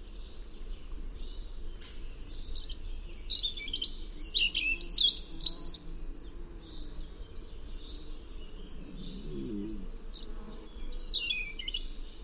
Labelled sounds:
European Robin (Erithacus rubecula)
- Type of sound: song